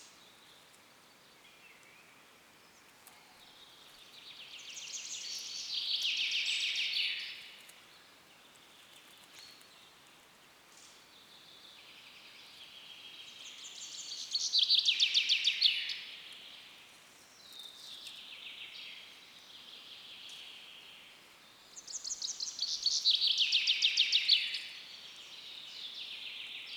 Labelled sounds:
Common Chaffinch (Fringilla coelebs)
- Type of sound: song